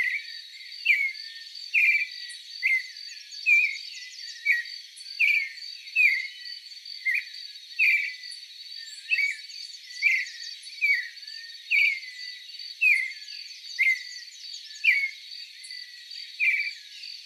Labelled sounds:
Maranon Thrush (Turdus maranonicus)
- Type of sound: song